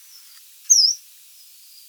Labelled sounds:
Yellow-browed Warbler (Phylloscopus inornatus)
- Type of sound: flight call
- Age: juvenile
- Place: Straumsbukta SNI, Norway
- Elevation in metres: 10
- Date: 2021-09-19 17:00
- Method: field recording, in the hand
- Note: Bird calling in flight when leaving hand after being ringed, ab 5 mtr from mic. Zoom F6 32-bit float and telinga stereo